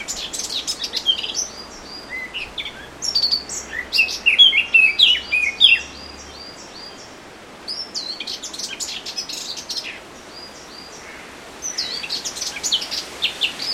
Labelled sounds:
Eurasian Blackcap (Sylvia atricapilla)
- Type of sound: song